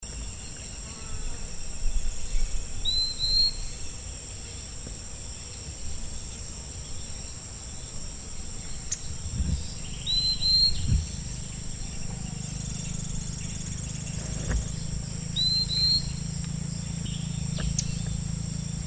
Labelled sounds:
Trinidad Euphonia (Euphonia trinitatis)
- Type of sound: song
- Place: Coloso, Sucre, Montes de Maria, Colombia
- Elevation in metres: 300
- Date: 2011-08-08 08:00